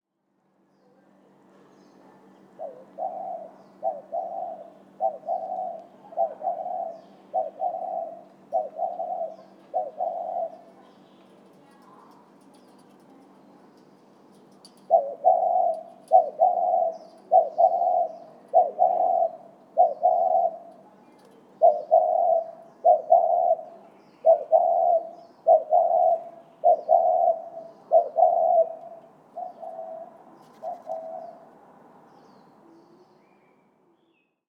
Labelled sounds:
Spotted Dove (Spilopelia chinensis)
- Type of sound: song
- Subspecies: chinensis
- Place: Tianlin Community, Shanghai, China
- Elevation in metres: 10
- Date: 2024-02-16 10:52